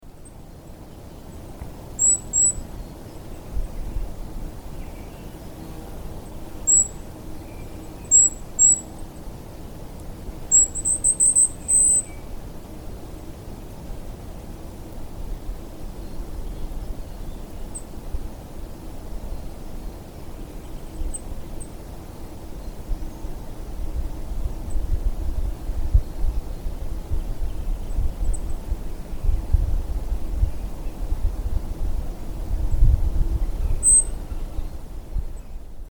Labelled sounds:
Goldcrest (Regulus regulus)
- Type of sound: call
- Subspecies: regulus
- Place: Bagnes, Valais, Switzerland
- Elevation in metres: 1600
- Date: 2012-05-20 08:00